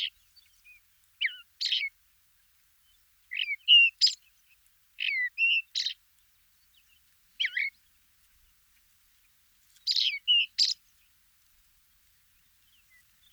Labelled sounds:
Whinchat (Saxicola rubetra)